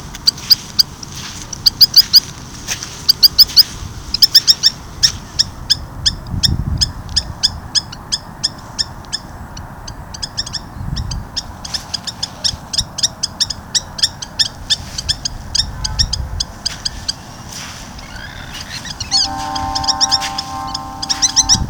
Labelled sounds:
Spur-winged Lapwing (Vanellus spinosus)